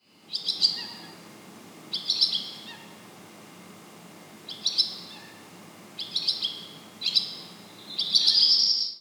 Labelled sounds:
Eurasian Coot (Fulica atra)
- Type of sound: nocturnal flight call
- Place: Cordes-sur-Ciel, Tarn, Occitanie, France
- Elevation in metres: 280
- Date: 2020-05-05 04:15